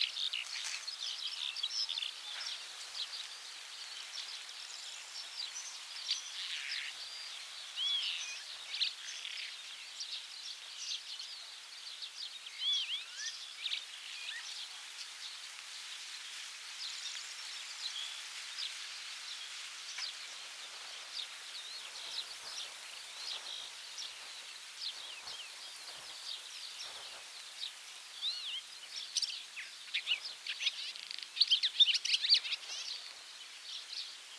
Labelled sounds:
Crested Lark (Galerida cristata)